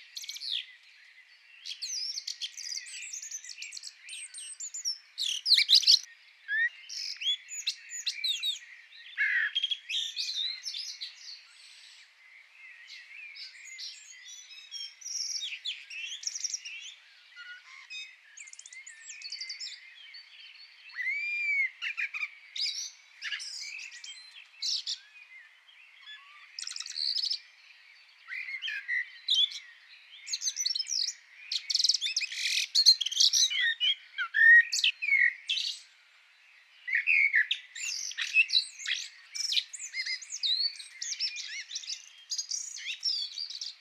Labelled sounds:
Common Blackbird (Turdus merula)